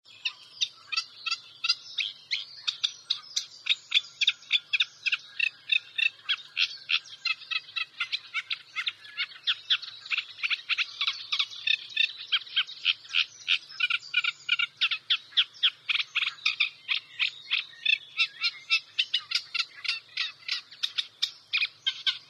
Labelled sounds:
Eurasian Reed Warbler (Acrocephalus scirpaceus)
- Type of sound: song
- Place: Friesche Veen, Groningen, Netherlands
- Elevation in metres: 0
- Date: 2011-06-15 11:00